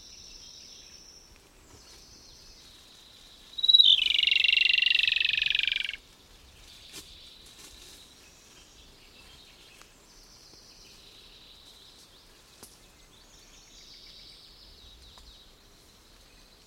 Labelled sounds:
Rufous-tailed Robin (Larvivora sibilans)
- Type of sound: song